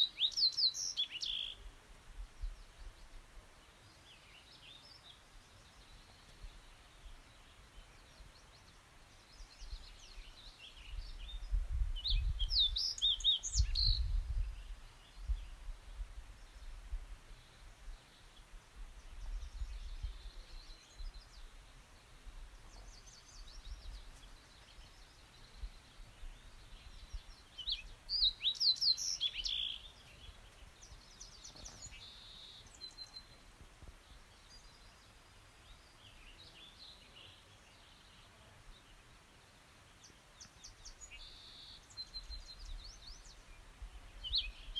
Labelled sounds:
Slate-colored Fox Sparrow (Passerella schistacea)
- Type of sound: song